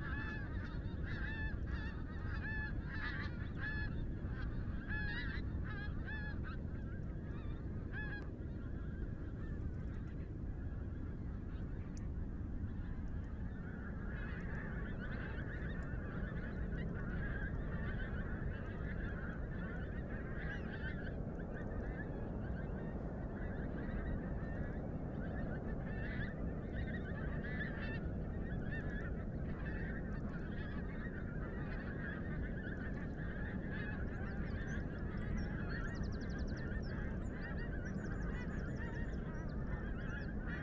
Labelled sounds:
Pink-footed Goose (Anser brachyrhynchus)